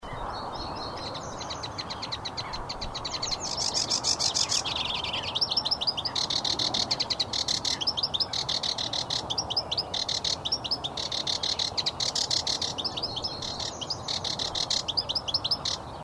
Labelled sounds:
Sedge Warbler (Acrocephalus schoenobaenus)
- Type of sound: song
- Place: Arcot Pond, Northumberland, United Kingdom
- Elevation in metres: 64
- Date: 2011-04-20 20:00